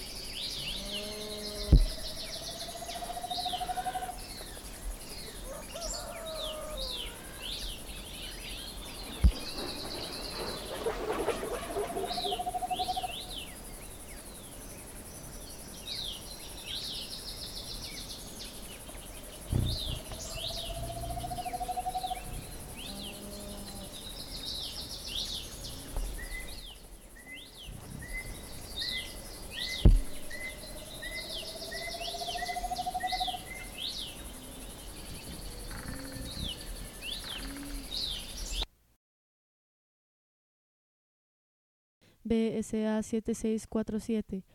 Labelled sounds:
Undulated Antpitta (Grallaria squamigera)